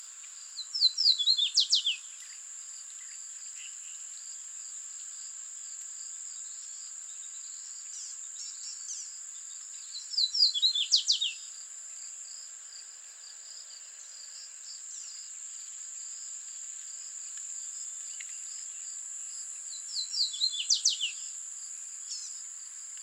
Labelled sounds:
Mangrove Warbler (Setophaga petechia)
- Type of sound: song
- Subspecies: oraria
- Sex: male
- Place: Puerto Ceiba, Paraíso, Tabasco, Mexico
- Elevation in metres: 0
- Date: 2023-06-17 05:56